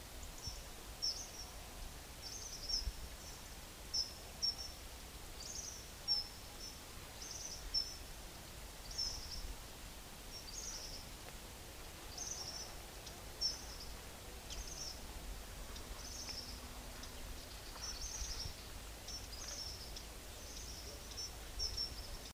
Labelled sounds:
Dunnock (Prunella modularis)
- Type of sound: call